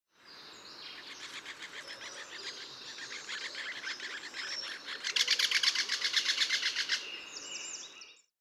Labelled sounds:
Great Spotted Woodpecker (Dendrocopos major)
- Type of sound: call
- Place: Zwin, West-Vlaanderen, Belgium
- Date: 2011-04-10